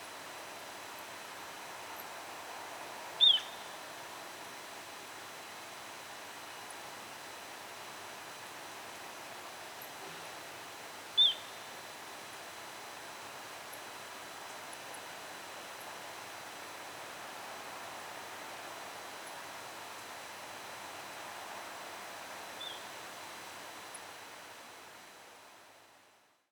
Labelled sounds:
Little Ringed Plover (Charadrius dubius)
- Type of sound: nocturnal flight call